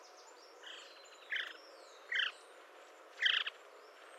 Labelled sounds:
Masked Trogon (Trogon personatus)
- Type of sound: call
- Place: Paty Trail, Huanuco dept., Peru
- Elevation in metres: 1800
- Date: 2015-06-10 08:30